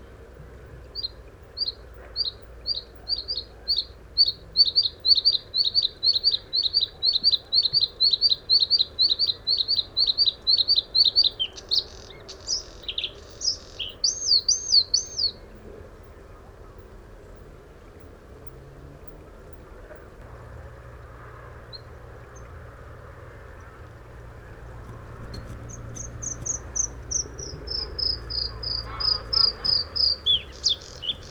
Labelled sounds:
Bluethroat (Luscinia svecica)
- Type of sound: song